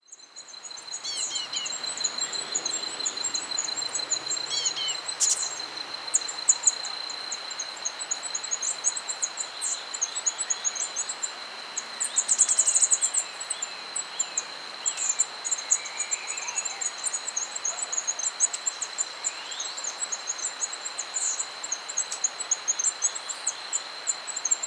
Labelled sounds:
Blue-winged Mountain Tanager (Anisognathus somptuosus)
- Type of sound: song
- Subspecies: antioquiae
- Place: Antioquia, Municipio de Yarumal, Vereda Corcovado, carretera entre el Alto de Ventanas y el Cedro, Finca Villa Nueva., Colombia
- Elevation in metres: 2100
- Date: 2013-05-24 06:20
- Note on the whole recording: Tres en borde de bosque.Reference:OHMYA _0514